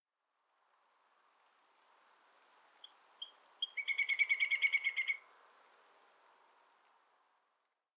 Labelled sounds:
Little Grebe (Tachybaptus ruficollis)
- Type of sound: song
- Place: Arnhem, Arnhem, Gelderland, Netherlands
- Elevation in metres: 10
- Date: 2018-04-28 02:43